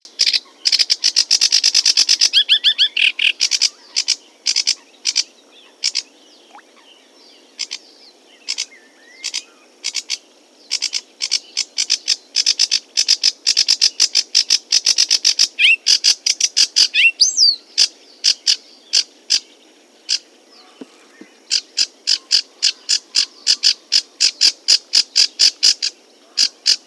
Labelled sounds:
Sedge Warbler (Acrocephalus schoenobaenus)
- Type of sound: song
- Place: Woodwalton Fen NNR, Ramsey, Cambridgeshire, England, United Kingdom
- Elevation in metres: 0
- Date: 2017-04-21 05:00